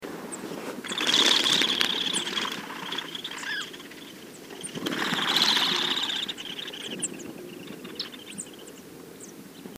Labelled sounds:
Bare-faced Ground Dove (Metriopelia ceciliae)
- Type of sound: wing whirr
- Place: Lago Umayo, Puno, Peru
- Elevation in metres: 3900
- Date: 2009-11-05 08:20
- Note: wing whirr from flushing birds